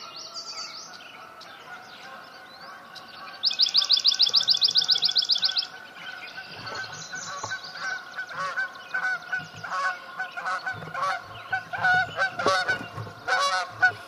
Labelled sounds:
Swamp Sparrow (Melospiza georgiana)
- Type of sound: song